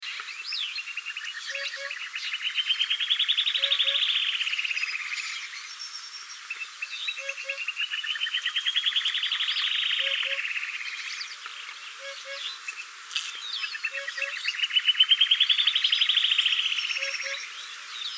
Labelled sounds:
Banded Parisoma (Curruca boehmi)
- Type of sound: song
- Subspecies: boehmi
- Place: Tarangire National Park, Tanzania
- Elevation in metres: 1200
- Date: 2017-10-30 08:56